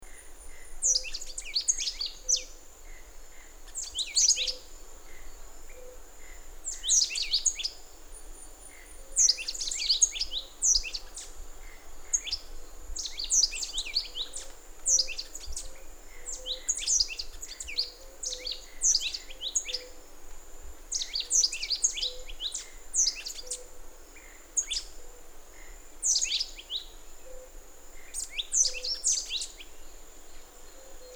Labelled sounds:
White-vented Euphonia (Euphonia minuta)
- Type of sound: song
- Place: Porto Velho, Rondônia, Brazil
- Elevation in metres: 100
- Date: 2015-08-17 09:30